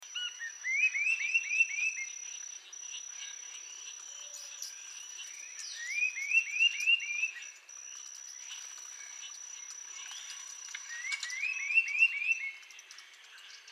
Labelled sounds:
Bright-rumped Attila (Attila spadiceus)
- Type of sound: call
- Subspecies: pacificus
- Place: Tecuitata (pueblo), Nayarit, Mexico
- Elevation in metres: 500
- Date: 2019-04-28 07:27